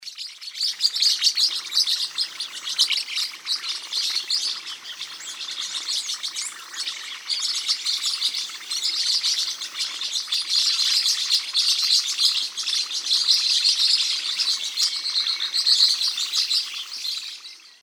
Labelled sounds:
Cobalt-rumped Parrotlet (Forpus xanthopterygius)